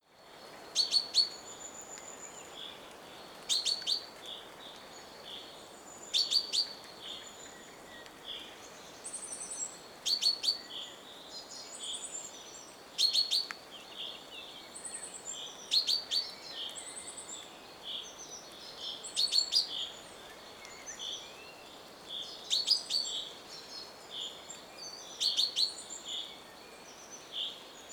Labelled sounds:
Common Chaffinch (Fringilla coelebs)
- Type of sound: call
- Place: Salvezines, Aude, Occitanie, France
- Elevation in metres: 1100
- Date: 2021-05-09 14:50
- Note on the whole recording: High-pass filtered (750Hz, 6dB). r4r + stereo clippy xlr em272